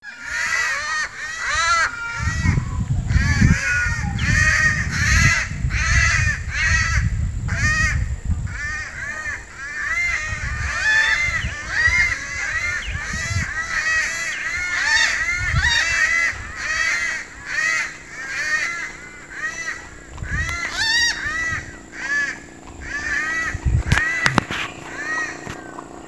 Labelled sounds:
Cuban Palm Crow (Corvus minutus)
- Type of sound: call
- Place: Najasa, Camagüey, Cuba
- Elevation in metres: 110
- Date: 2018-10-24 09:15